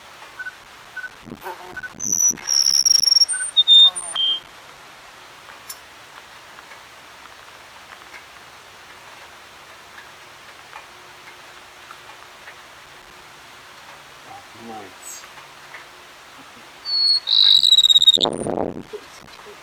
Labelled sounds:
Cassin's Sparrow (Peucaea cassinii)
- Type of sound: song
- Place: St. Johns, N. 2nd St. W. about 1 mile north of town center, Apache County, Arizona, United States
- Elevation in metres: 1700
- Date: 2017-07-20 10:00